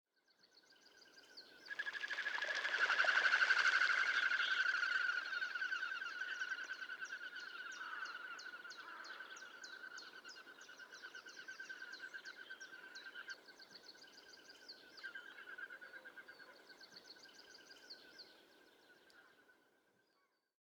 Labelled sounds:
Common Goldeneye (Bucephala clangula)
- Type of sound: Wingbeat
- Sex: male
- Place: Amperna, Brevik, Västergötland, Sweden
- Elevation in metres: 90
- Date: 2017-04-23 10:14